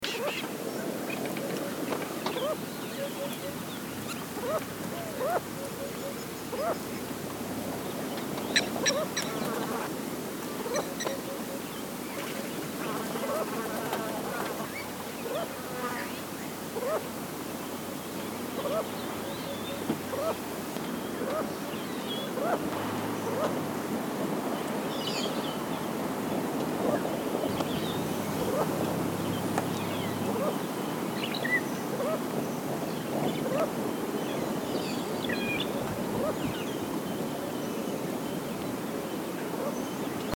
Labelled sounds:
Three-banded Courser (Rhinoptilus cinctus)
- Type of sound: call
- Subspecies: emini
- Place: Tarangire National Park, Tanzania
- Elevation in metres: 1200
- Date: 2017-10-30 08:24
- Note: Ad calling softly to chick